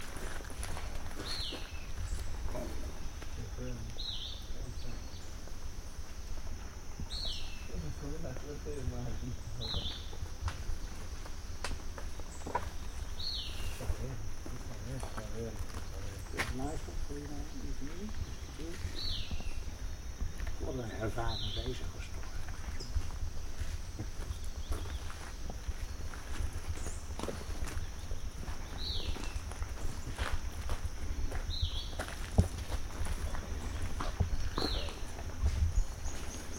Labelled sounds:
Euler's Flycatcher (Lathrotriccus euleri)
- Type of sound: song
- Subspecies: bolivianus
- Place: Ridge south of Miazi, Nangaritza, Zamora-Chinchipe, Ecuador
- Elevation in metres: 1100
- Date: 2020-02-01 10:37